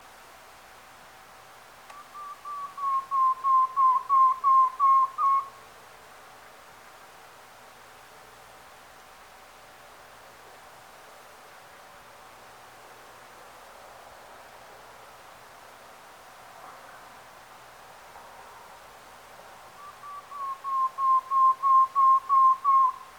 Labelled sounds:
Tepui Antpitta (Myrmothera simplex)
- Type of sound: song
- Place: Upper escalera, Bolivar, Venezuela
- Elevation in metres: 1000
- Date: 1990-12-24
- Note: ID certainty 100%. (Archiv. tape 1 side A track 19 seq. A)